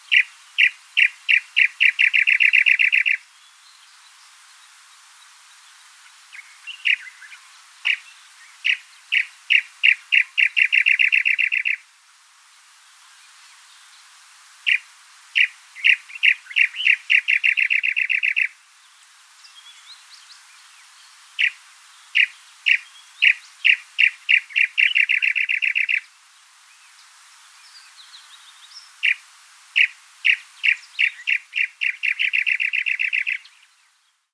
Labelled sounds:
Little Rush Warbler (Bradypterus baboecala)
- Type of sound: song